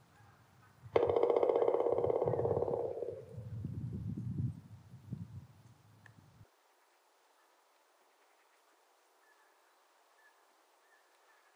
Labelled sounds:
Black Woodpecker (Dryocopus martius)
- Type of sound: drumming
- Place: Oder-Spree (near Storkow (Mark)), Brandenburg, Germany
- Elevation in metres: 40
- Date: 2021-01-27 13:05